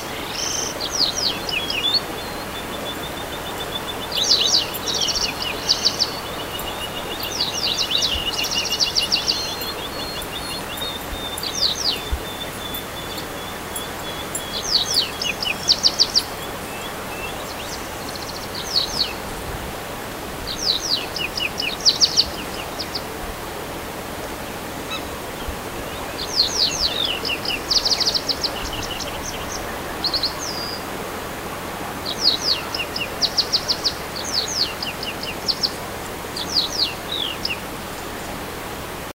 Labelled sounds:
White-browed Wagtail (Motacilla maderaspatensis)
- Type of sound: song